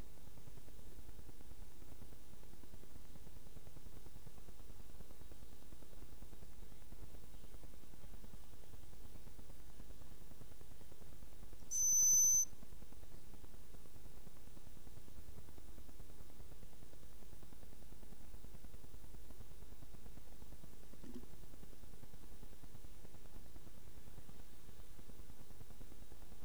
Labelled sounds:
Sonotrella bicolor
- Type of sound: calling song